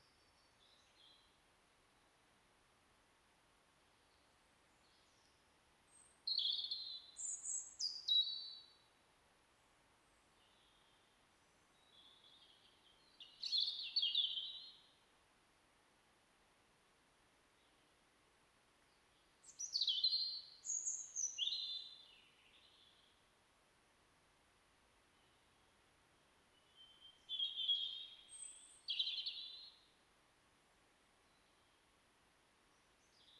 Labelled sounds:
European Robin (Erithacus rubecula)
- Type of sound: song